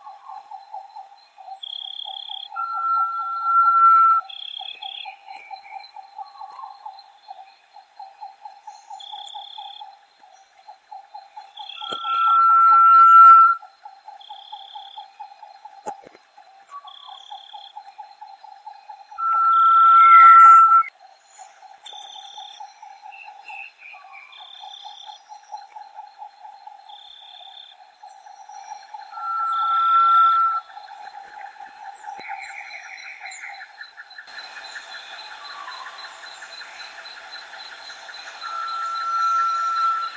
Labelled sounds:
Blue-banded Pitta (Erythropitta arquata)
- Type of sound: song